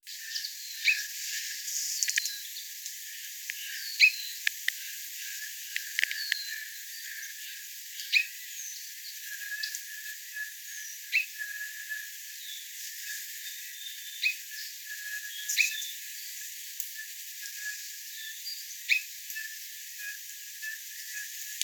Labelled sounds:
Bullock's Oriole (Icterus bullockii)
- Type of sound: call
- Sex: male
- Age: adult
- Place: Johnson Log Pond, Coquille, Coos County, Oregon, United States
- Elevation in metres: 10
- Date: 2021-04-29 11:52